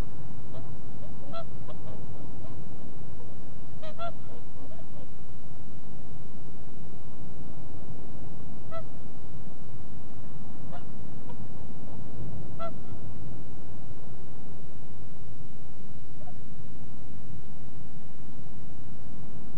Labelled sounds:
Whooper Swan (Cygnus cygnus)
- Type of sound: nocturnal flight call